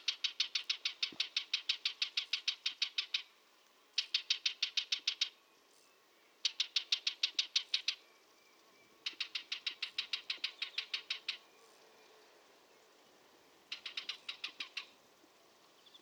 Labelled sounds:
Barred Warbler (Curruca nisoria)